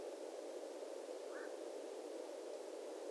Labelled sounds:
Black-crowned Night Heron (Nycticorax nycticorax)
- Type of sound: nocturnal flight call
- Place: Avignon, Vaucluse, Provence-Alpes-Côte d'Azur, France
- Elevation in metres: 20
- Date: 2020-04-11 02:00